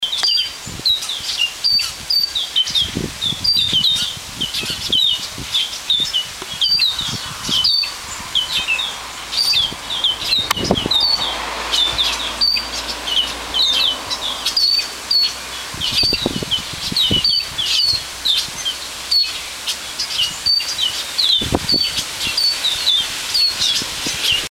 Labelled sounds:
Tawny-shouldered Blackbird (Agelaius humeralis)
- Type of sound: lekking
- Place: Bauca de Gauma, Matanzas, Cuba
- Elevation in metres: 10
- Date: 2008-01-16